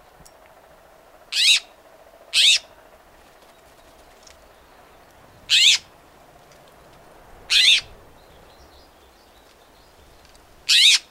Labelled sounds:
Woodhouse's Scrub Jay (Aphelocoma woodhouseii)
- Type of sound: call